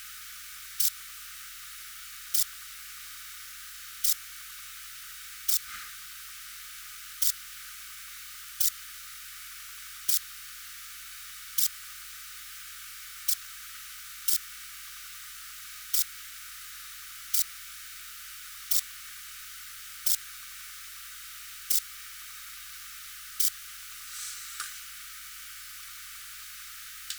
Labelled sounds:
Maquis Bush-cricket (Rhacocleis silvestrii)
- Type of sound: calling song